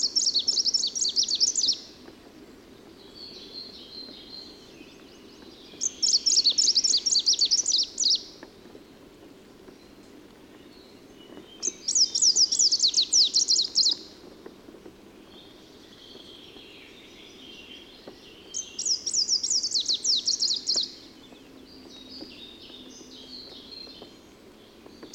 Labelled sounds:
Greenish Warbler (Phylloscopus trochiloides)
- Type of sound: song